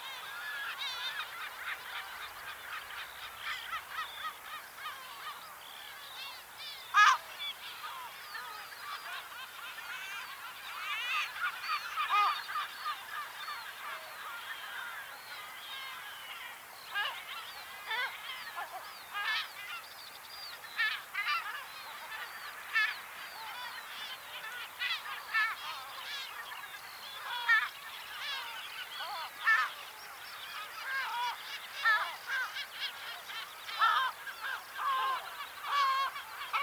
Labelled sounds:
Lesser Black-backed Gull (Larus fuscus)